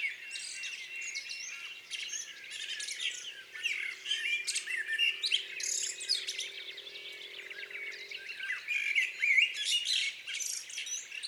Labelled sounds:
Common Blackbird (Turdus merula)
- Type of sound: song